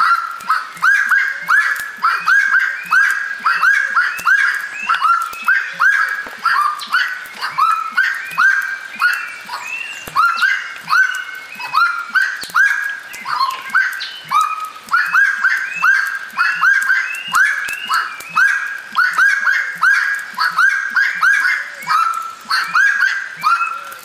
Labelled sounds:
Slaty-breasted Wood Rail (Aramides saracura)
- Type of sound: song